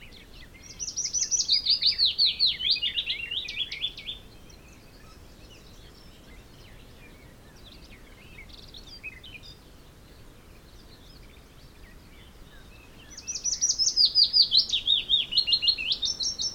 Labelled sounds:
Willow Warbler (Phylloscopus trochilus)
- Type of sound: song